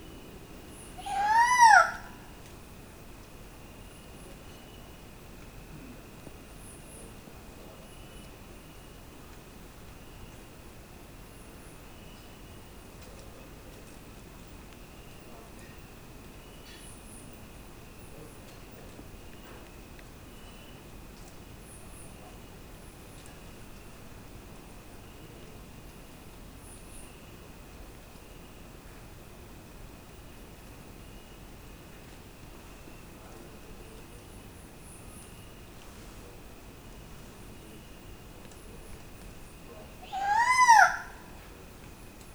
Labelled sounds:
Black-banded Owl (Strix huhula)
- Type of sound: call
- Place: Cabañas San Isidro, Cosanga, Quijos, Napo, Ecuador
- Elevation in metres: 2100
- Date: 2023-02-19 22:15